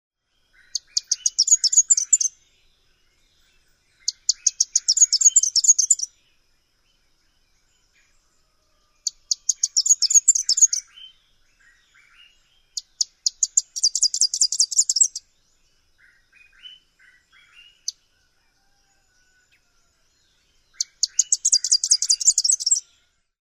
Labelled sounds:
Red-chested Sunbird (Cinnyris erythrocercus)
- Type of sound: song
- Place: Entebbe, Uganda
- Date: 2022-06-12 06:00